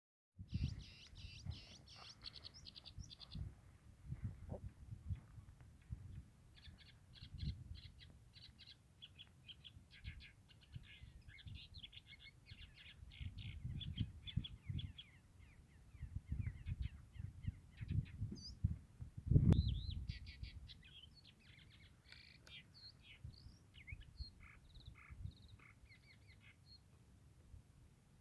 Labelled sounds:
White-banded Mockingbird (Mimus triurus)
- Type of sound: song
- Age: adult
- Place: El Cuy, Río Negro, Argentina
- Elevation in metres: 260
- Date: 2020-10-29 10:30